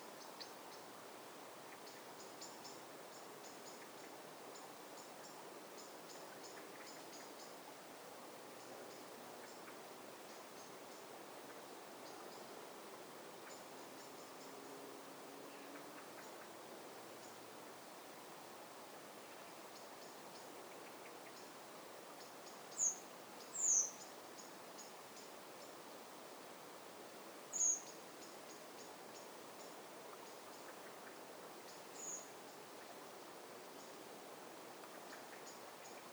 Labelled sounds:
Common Blackbird (Turdus merula)